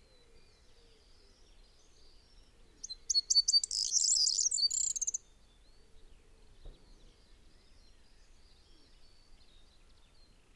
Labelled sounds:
Corn Bunting (Emberiza calandra)
- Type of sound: song